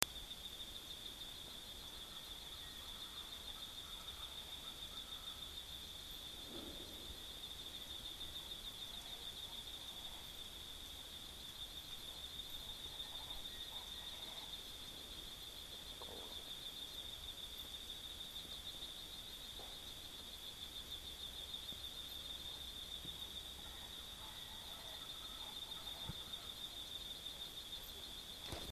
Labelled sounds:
Colombian Chachalaca (Ortalis columbiana)
- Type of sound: song
- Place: La Luchata, above Galan, Serrania de los Yariguies, Santander, Colombia
- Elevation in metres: 2000
- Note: Will someone please split columbiana?